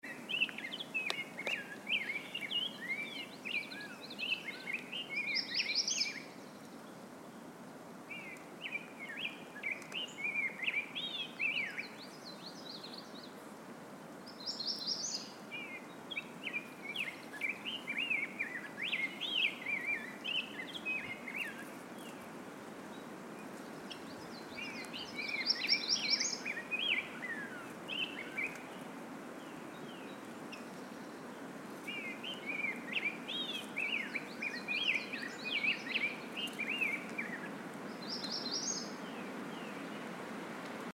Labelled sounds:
Rose-breasted Grosbeak (Pheucticus ludovicianus)
- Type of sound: song
- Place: Caroline (near Brooktondale), Tompkins County, New York, United States
- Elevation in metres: 380
- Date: 2020-05-20 11:00